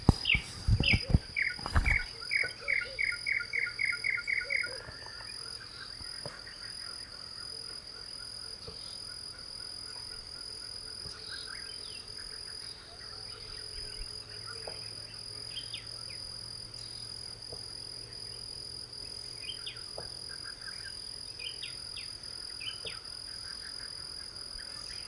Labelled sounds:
White-winged Swamp Warbler (Bradypterus carpalis)
- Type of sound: masl approx song
- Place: Bigodi Swamp, southeast of Kibale NP, Bunyoro, Uganda
- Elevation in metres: 1200
- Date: 2023-07-03 08:30